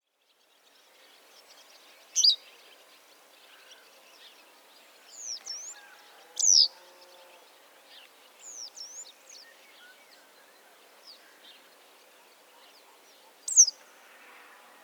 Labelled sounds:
Western Yellow Wagtail (Motacilla flava)
- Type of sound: call, song
- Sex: male
- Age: adult
- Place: Gmina Goniądz (near Wroceń), Powiat moniecki, Podlaskie, Poland
- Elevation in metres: 120
- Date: 2021-07-16 05:20
- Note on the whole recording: One male calling, next one singing in the background. Biebrza river valley, small village. ME 66, Tascam DR-100 MK III. High pass filter 500 Hz 12 dB